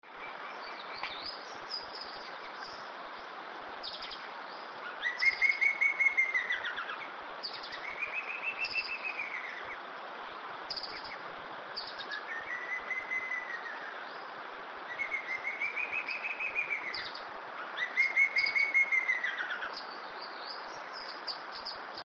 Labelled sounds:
Spot-breasted Antvireo (Dysithamnus stictothorax)
- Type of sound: song
- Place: Parque Nacional da Tijuca, Rio de Janeiro-RJ, Brazil
- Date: 2009-02-19 07:30